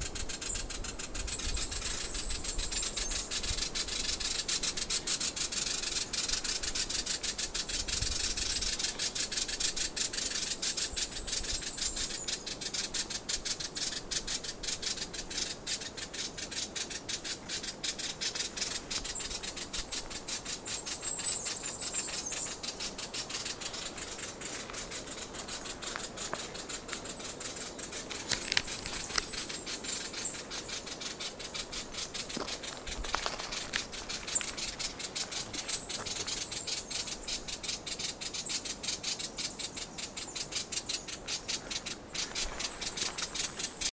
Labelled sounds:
Sepia-brown Wren (Cinnycerthia olivascens)